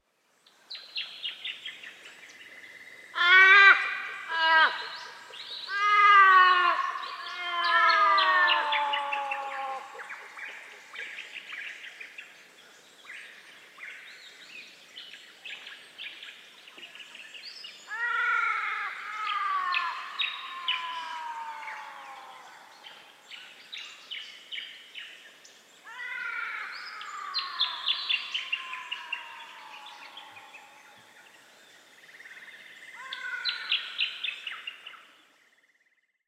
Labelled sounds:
Australian Raven (Corvus coronoides)
- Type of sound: call
- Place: Glen Davis, New South Wales, Australia
- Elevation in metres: 280
- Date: 2013-07-18 09:00